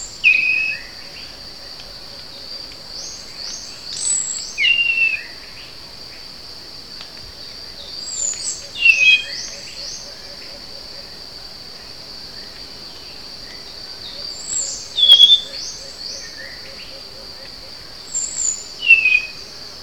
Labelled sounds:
Blue-breasted Blue Flycatcher (Cyornis herioti)
- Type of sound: song